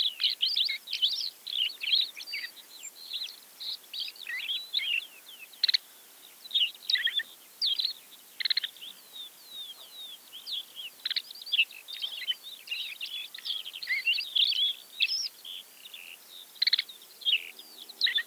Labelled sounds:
Lapland Longspur (Calcarius lapponicus)
- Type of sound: song